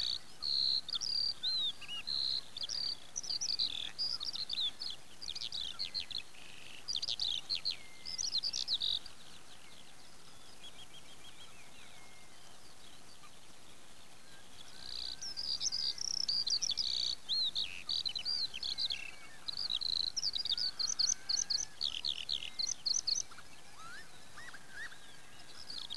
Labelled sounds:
Eurasian Skylark (Alauda arvensis)
- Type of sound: dawn song